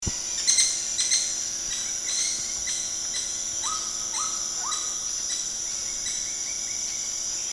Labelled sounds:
Maroon Woodpecker (Blythipicus rubiginosus)
- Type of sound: call
- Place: Pahang; Deerland, Malaysia
- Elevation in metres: 35
- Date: 2009-11-14 06:40